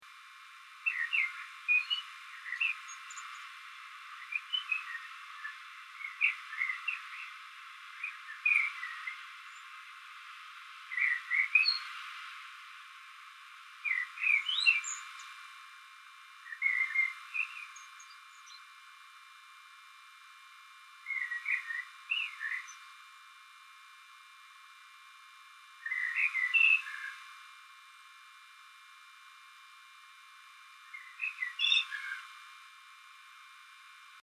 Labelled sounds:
Common Blackbird (Turdus merula)
- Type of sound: song
- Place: Berlin, Berlin, Germany
- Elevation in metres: 30
- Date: 2013-03-02 06:00
- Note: Street noise has been edited out of the recording. This blackbird sat high in a cherry tree and began singing soon after sunset. He sang for nearly ten minutes, singing the last note on the recording just before flying away